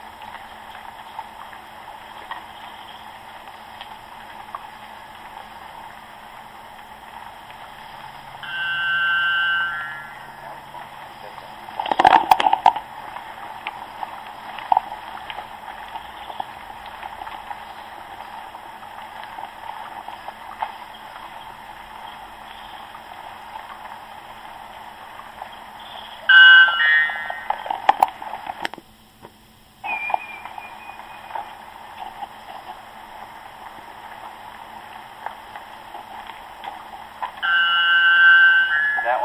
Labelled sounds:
White Bellbird (Procnias albus)
- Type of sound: song